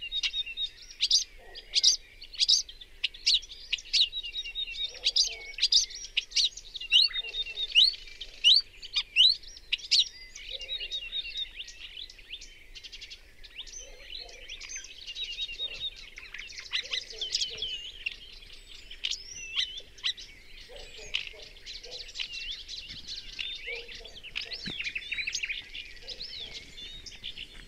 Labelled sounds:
Marsh Warbler (Acrocephalus palustris)
- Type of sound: song